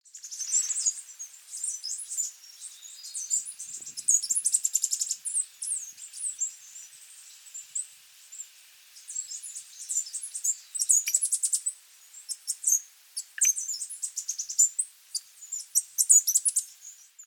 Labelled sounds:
Sooty-capped Bush Tanager (Chlorospingus pileatus)
- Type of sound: song
- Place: Volcan Irazu National Park, Costa Rica
- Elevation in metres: 3400
- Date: 2019-07-14 08:30